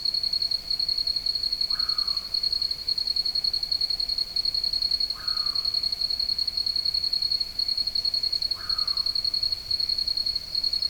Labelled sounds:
Ocellated Poorwill (Nyctiphrynus ocellatus)
- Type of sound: song